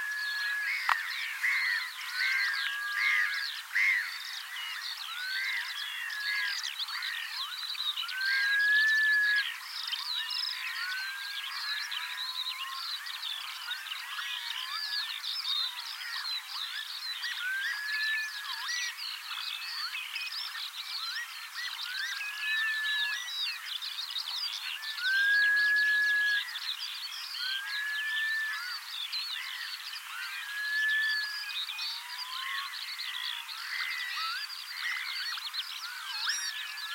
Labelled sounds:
Eurasian Curlew (Numenius arquata)
- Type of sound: call